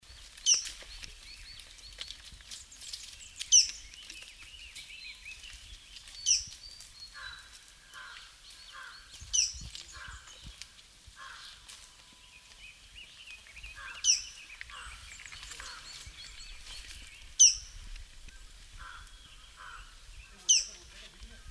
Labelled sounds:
White-browed Piculet (Sasia ochracea)
- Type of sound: call
- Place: Location Pemayangtse Monastery area, West Sikkim, India
- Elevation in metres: 1400
- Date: 2019-04-21 10:45